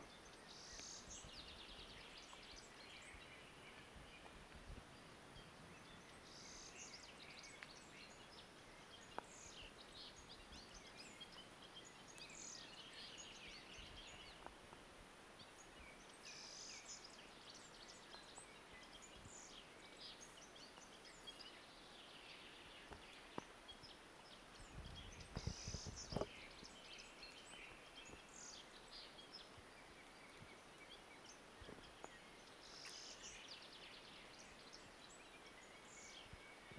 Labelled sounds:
Citril Finch (Carduelis citrinella)
- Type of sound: song
- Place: Bois-d'Amont, Jura, Bourgogne-Franche-Comté, France
- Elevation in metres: 1100
- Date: 2019-04-20 09:30